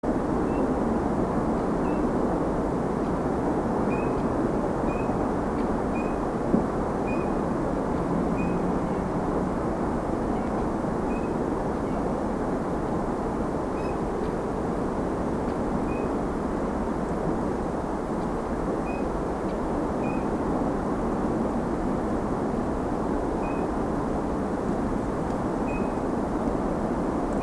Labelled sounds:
Eurasian Bullfinch (Pyrrhula pyrrhula)
- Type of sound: call, song
- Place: Cheboksary, gorod Cheboksary, Республика Чувашская - Чувашия, Russian Federation
- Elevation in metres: 190
- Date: 2014-12-18 11:00